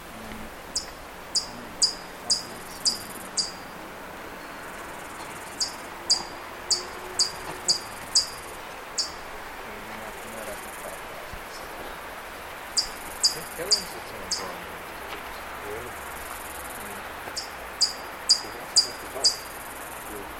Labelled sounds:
Sparkling Violetear (Colibri coruscans)
- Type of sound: call
- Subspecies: coruscans
- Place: Abra El Gavilan, Cajamarca, Peru
- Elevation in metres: 3100
- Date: 2014-05-15 11:30